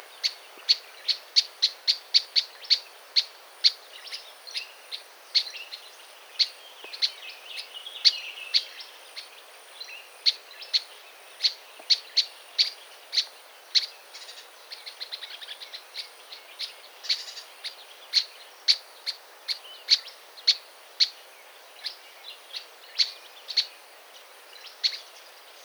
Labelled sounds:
Compact Weaver (Ploceus superciliosus)
- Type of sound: call
- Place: Sinchã Cherno, Buba, Quinara, Guinea-Bissau
- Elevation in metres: 30
- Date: 2023-06-11 09:00
- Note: Editing: High-pass filter. See list in eBird